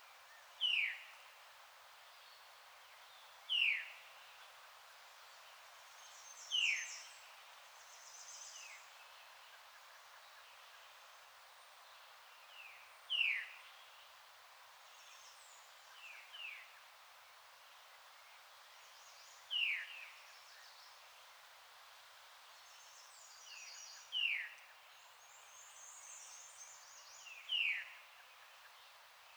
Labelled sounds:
Veery (Catharus fuscescens)
- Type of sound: call